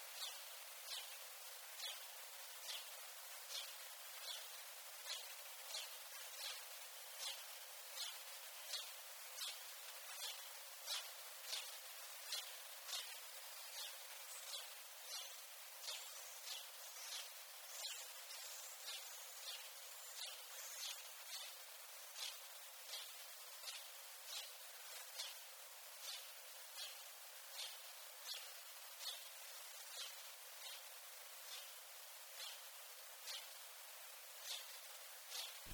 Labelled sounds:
House Sparrow (Passer domesticus)
- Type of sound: song